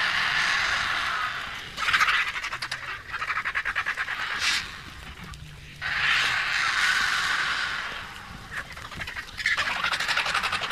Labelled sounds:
Griffon Vulture (Gyps fulvus)
- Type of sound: call